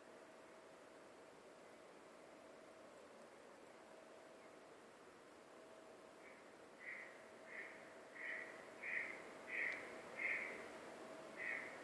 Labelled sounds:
Mallard (Anas platyrhynchos)
- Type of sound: call